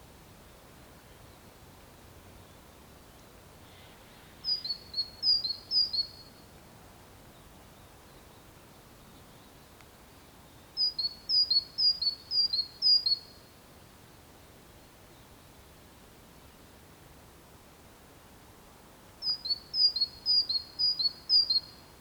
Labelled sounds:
Great Tit (Parus major)
- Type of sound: song